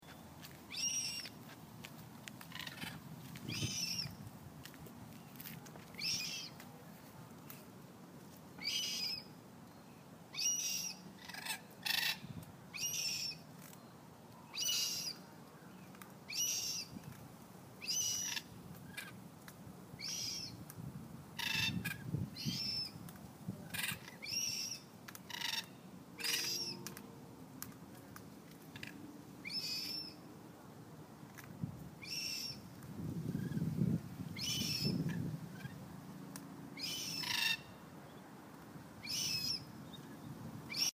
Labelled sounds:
Red-tailed Black Cockatoo (Calyptorhynchus banksii)
- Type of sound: begging call
- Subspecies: naso
- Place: Hamilton Hill, WA, Australia
- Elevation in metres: 30
- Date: 2012-05-26 10:21
- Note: Family group with begging juvenile and occasional adult calls